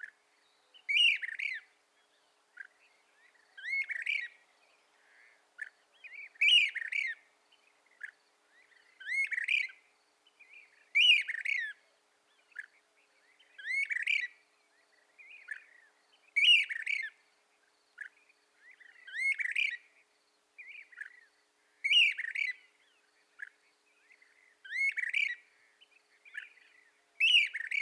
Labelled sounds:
Brown-crested Flycatcher (Myiarchus tyrannulus)
- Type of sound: dawn song